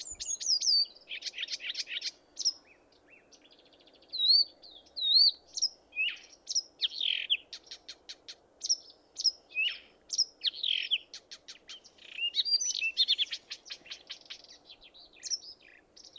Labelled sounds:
Blyth's Reed Warbler (Acrocephalus dumetorum)
- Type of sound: song